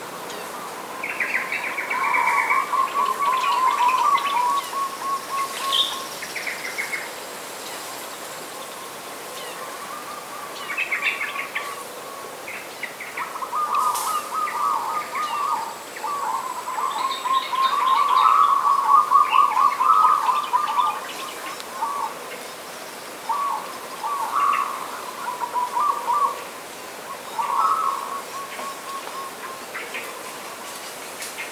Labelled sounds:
Zebra Dove (Geopelia striata)
- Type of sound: call
- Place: Baluran, Java, Indonesia
- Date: 2019-08-01 10:21
- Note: A flock of about 20 birds were drinking from a puddle in the Evergreen area. They flushed as I approached, most of them perched on the trees surrounding the puddle and started calling